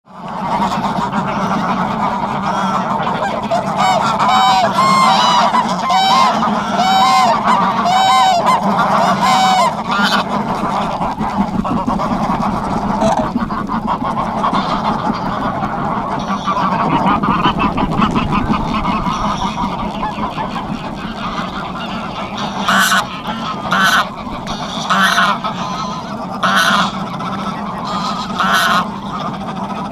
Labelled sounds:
Greylag Goose (Anser anser)
- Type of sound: call, flight call
- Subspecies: anser
- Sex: female, male
- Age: adult
- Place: Gmina Somianka (near Somianka-Parcele), Powiat wyszkowski, Mazowieckie, Poland
- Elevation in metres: 100
- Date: 2021-01-24 11:00
- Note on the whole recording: Flock of some hundreds (~600) goosess resting and feeding on the field with flock of cranes near by (~150)